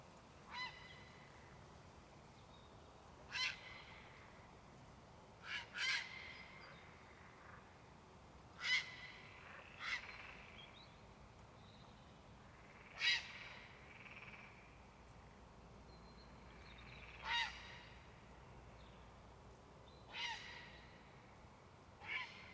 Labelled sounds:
Grey Heron (Ardea cinerea)
- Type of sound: flight call
- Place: Hensies, Hainaut, Wallonie, Belgium
- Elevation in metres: 20
- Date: 2019-07-07 06:00
- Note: Automatic recording. 2 in flight. EM172 + ZOOM H5 (filtered -6 dB 500Hz)